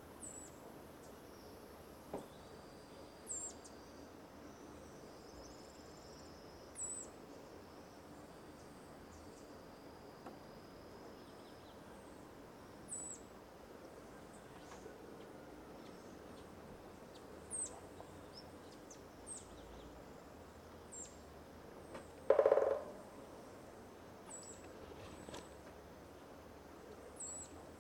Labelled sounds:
Guayaquil Woodpecker (Campephilus gayaquilensis)
- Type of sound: drumming